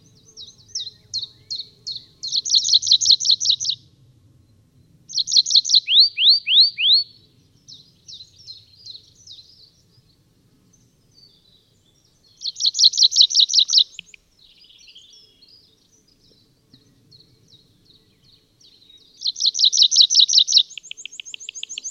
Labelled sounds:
Tree Pipit (Anthus trivialis)
- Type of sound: song